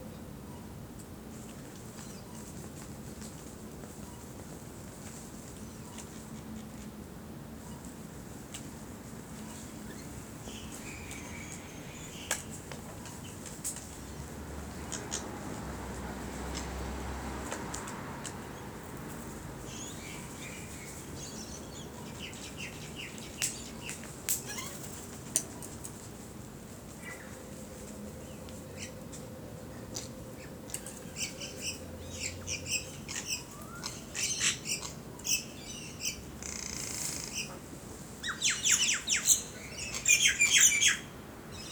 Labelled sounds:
Australian White Ibis (Threskiornis molucca)
- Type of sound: call